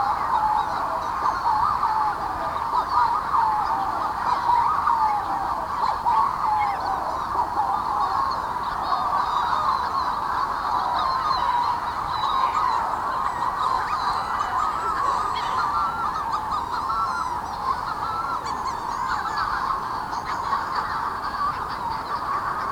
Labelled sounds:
Manx Shearwater (Puffinus puffinus)